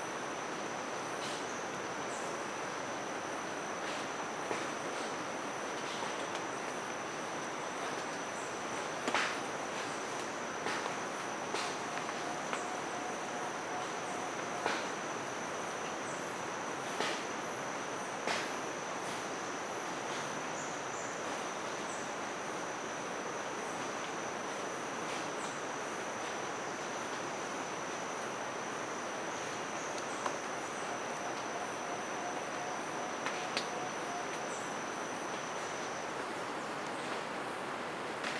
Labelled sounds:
Plain-backed Antpitta (Grallaria haplonota)
- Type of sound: song